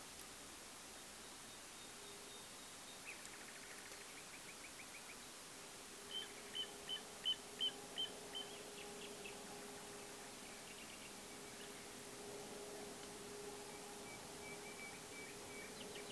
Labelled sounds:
Little Ringed Plover (Charadrius dubius)
- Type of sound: call
- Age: adult, uncertain
- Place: Presly, Cher, Centre-Val de Loire, France
- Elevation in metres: 220
- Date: 2021-04-28 02:00
- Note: Hello, An idea ? Cheers